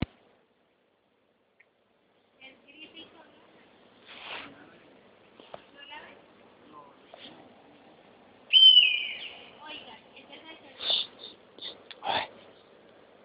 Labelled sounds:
Grey-lined Hawk (Buteo nitidus)
- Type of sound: call
- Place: Santa Marta (Distrito Turístico Cultural E Histórico), Magdalena, Colombia
- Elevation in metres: 150
- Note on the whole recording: Surveying through old recordings of mine I found this one, which I suppose happens to be a raptor. I'm not quite sure about its identity, therefore, I post it here. The recording was made in the lowland forest at Tayrona National Natural Park. Gratitude in advance to whoever can help me. Greetings! Thanks to Diego Calderón, who helped me